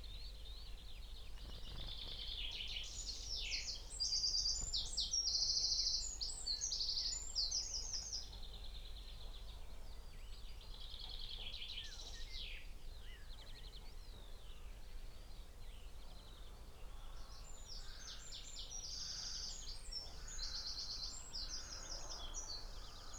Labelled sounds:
Willow Warbler (Phylloscopus trochilus)